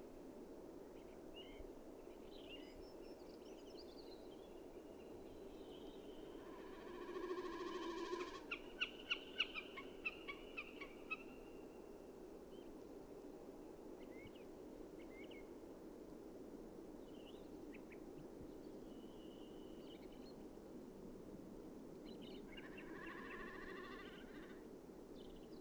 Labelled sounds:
Common Snipe (Gallinago gallinago)